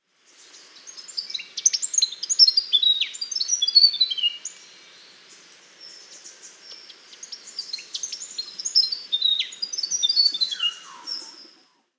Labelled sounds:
Yellow-rumped Thornbill (Acanthiza chrysorrhoa)
- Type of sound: song
- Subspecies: chrysorrhoa
- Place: Congelin Dam, Dryandra Woodland, Western Australia, Australia
- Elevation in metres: 280
- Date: 2017-07-25 07:30